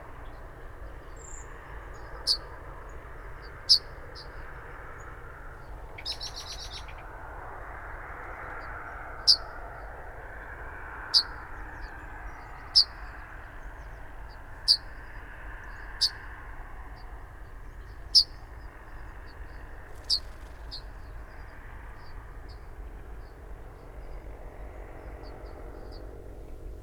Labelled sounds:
Yellowhammer (Emberiza citrinella)
- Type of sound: call
- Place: Ryedale District (near Helperthorpe), North Yorkshire, England, United Kingdom
- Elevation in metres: 80
- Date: 2017-10-23 08:20